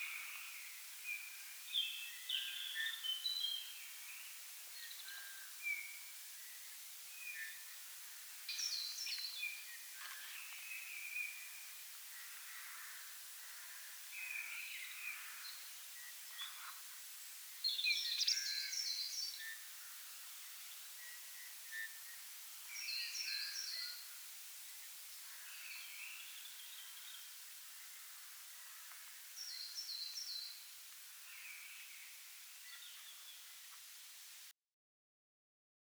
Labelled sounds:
Eurasian Bullfinch (Pyrrhula pyrrhula)